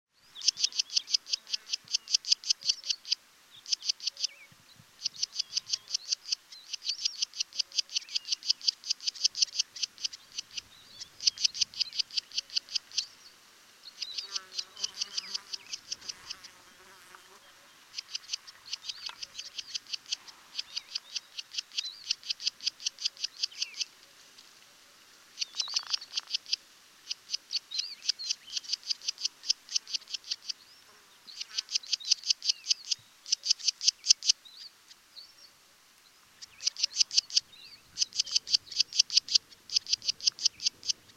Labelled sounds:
Desert Cisticola (Cisticola aridulus)
- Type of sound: call
- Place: Minyanya plain, North-western province, Zambia
- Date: 2019-09-25 06:30